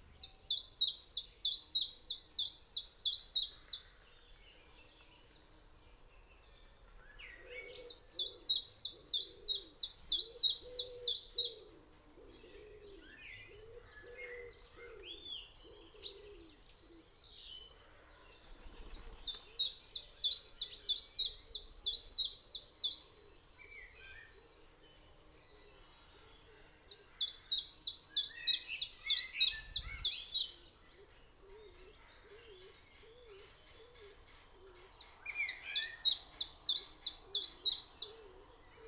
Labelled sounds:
Common Chiffchaff (Phylloscopus collybita)
- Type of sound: song